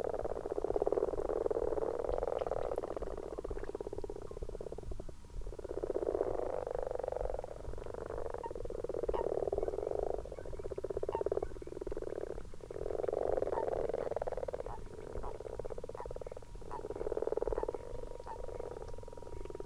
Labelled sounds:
Common Frog (Rana temporaria)
- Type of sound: advertisement call